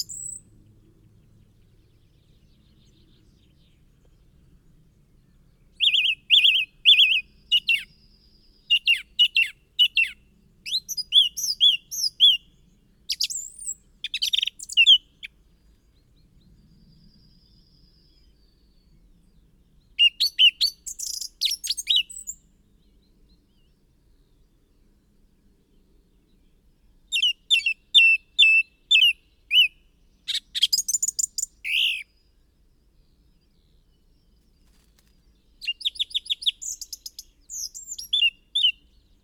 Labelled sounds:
Song Thrush (Turdus philomelos)
- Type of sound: song